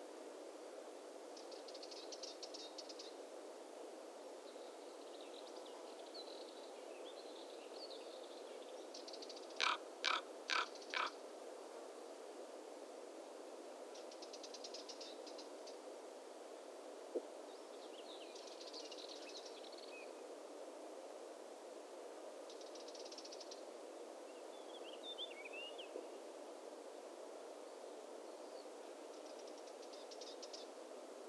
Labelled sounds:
Northern Raven (Corvus corax)
- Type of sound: call